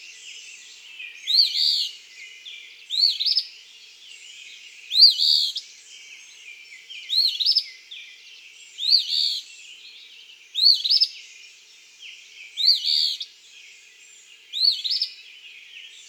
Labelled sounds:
Eastern Phoebe (Sayornis phoebe)
- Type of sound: song